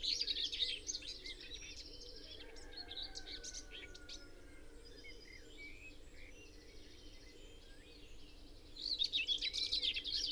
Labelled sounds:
Common Whitethroat (Curruca communis)